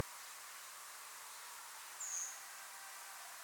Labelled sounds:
Redwing (Turdus iliacus)
- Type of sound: flight call
- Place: Maarn, Utrechtse Heuvelrug, Utrecht, Netherlands
- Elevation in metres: 10
- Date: 2019-03-31 03:00
- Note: slightly abberrant call